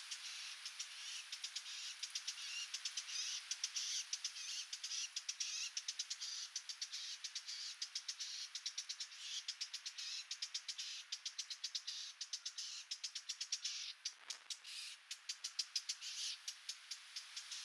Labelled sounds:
Eurasian Blackcap (Sylvia atricapilla)